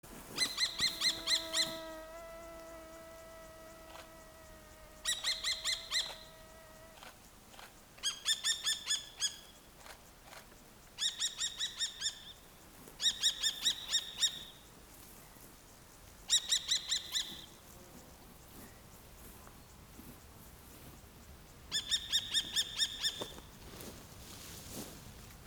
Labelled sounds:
Common Kestrel (Falco tinnunculus)
- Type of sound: alarm call
- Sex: female
- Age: adult
- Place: Khonuu, Momskiy Natsional'nyy Ulus, Respublika Sakha (Yakutiya), Russian Federation
- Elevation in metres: 190
- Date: 2021-07-24 10:30